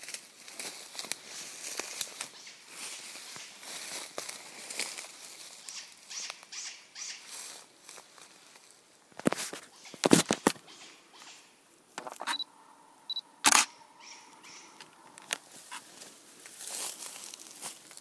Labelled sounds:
Great Grey Owl (Strix nebulosa)
- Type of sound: begging call